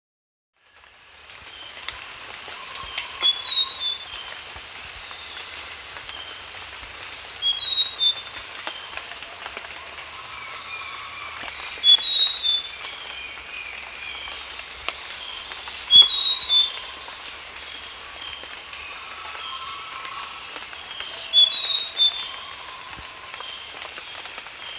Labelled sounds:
Grey-chested Jungle Flycatcher (Cyornis umbratilis)
- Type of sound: song
- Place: Danum Valley, Sabah, Borneo, Malaysia
- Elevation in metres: 280